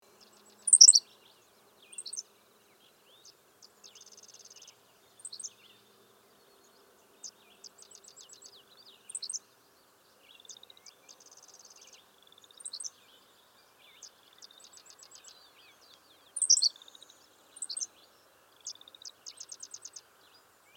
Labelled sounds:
Henslow's Sparrow (Centronyx henslowii)
- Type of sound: song
- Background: Sedge Wren (Cistothorus stellaris)
- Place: Murphy-Hanrehan Park Reserve, Dakota, Minnesota, United States
- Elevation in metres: 300
- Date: 2013-06-08 06:56
- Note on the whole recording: Bird #1 recorded today. Singing with quite long intervals. (Bird #2 audible in the background singing considerably faster)